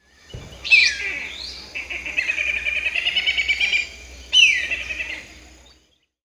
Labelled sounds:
Whistling Kite (Haliastur sphenurus)
- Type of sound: call
- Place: Kakadu National Park (near Kakadu), Northern Territory, Australia
- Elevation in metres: 10
- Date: 2012-09-14 07:30